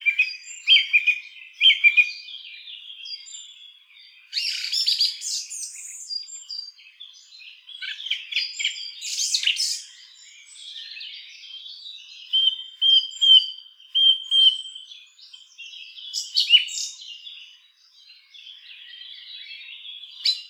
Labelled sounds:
Song Thrush (Turdus philomelos)
- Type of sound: song
- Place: Les Terrettes, Thoiry, Ain, France
- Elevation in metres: 440
- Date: 2015-05-10 10:00